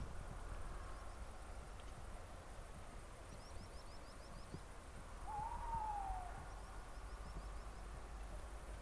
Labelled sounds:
Common Sandpiper (Actitis hypoleucos)
- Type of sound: call
- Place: Gmina Żytno (near Pukarzów), Powiat radomszczański, Łódzkie, Poland
- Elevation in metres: 220
- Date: 2023-09-25 19:00